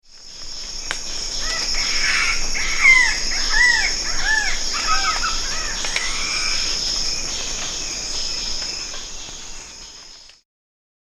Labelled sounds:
Raffles's Malkoha (Rhinortha chlorophaea)
- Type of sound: song
- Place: SAFE project, Sabah, Borneo, Malaysia
- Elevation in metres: 400